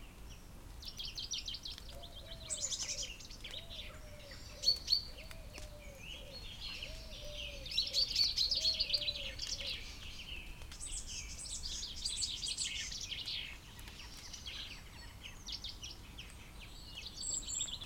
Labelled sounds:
Common Chaffinch (Fringilla coelebs)